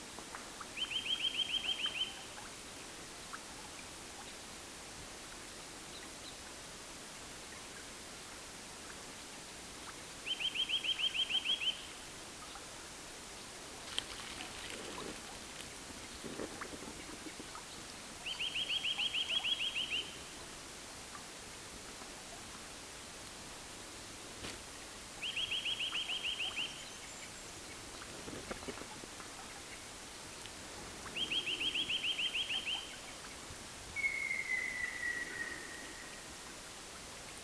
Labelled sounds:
Eurasian Nuthatch (Sitta europaea)